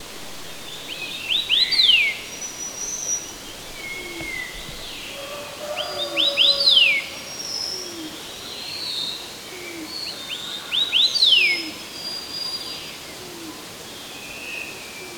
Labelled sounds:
White-eared Sibia (Heterophasia auricularis)
- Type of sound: song
- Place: 嘉義--竹崎光華頂笨仔第一鄰(Chiayi--Zhuqi Guanghua Dingbenzai Neighbor 1st), Taiwan
- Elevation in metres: 950
- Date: 2021-03-28 05:34
- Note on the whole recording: Sony D100 + Rode Videomic NTG Normalized Same recording as XC632889 with different equipment. The Collared Owlet in the background is only heard here